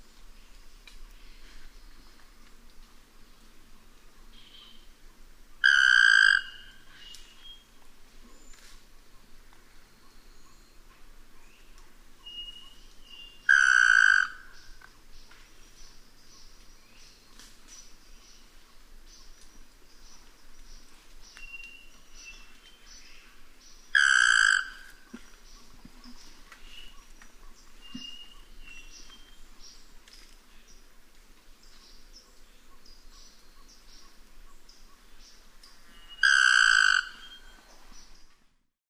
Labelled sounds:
Northern Bentbill (Oncostoma cinereigulare)
- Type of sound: call